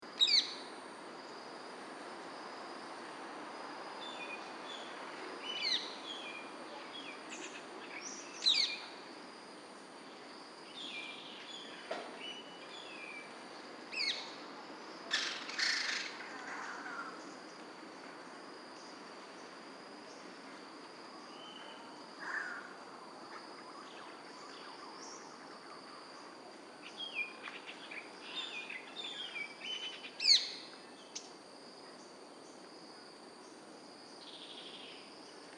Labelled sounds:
Rose-ringed Parakeet (Psittacula krameri)
- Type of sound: call
- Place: Toh Tuck Woods, Singapore
- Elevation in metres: 40
- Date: 2016-10-26 07:45
- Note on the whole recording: single male bird calling from TV Aerial at edge of wood. mixture of calls and squeaks less strident than usual flight calls